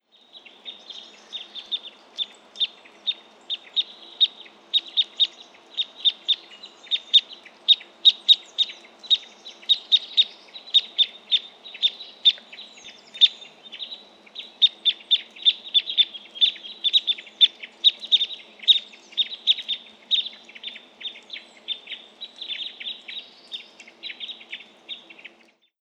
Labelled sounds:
Parrot Crossbill (Loxia pytyopsittacus)
- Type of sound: excitement call, flight call
- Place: Kåddis, Umeå, Västerbottens län, Sweden
- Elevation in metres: 60
- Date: 2021-09-24 09:00